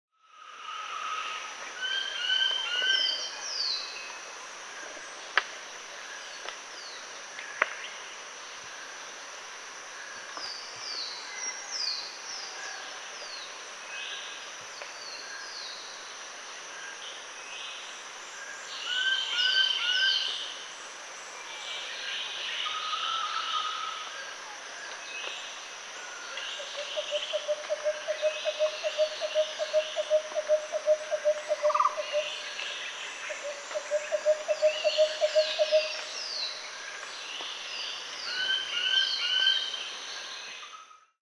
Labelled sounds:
Rufous Woodpecker (Micropternus brachyurus)
- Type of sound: call
- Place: Deremakot forest reserve, Sabah, Borneo, Malaysia
- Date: 2017-02-09 08:00